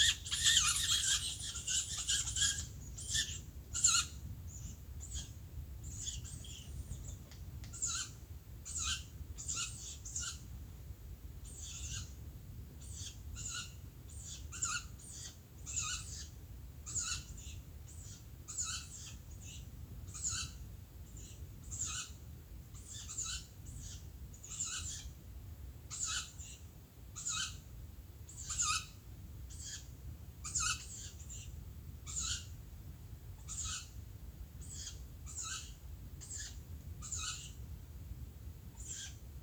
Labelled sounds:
Tawny Owl (Strix aluco)
- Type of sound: begging call